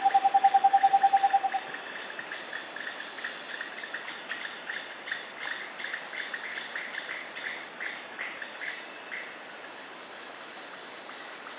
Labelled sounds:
Black-capped Screech Owl (Megascops atricapilla)
- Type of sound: song